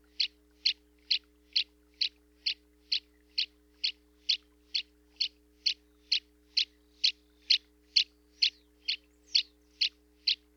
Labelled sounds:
Jalca Tapaculo (Scytalopus frankeae)
- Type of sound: song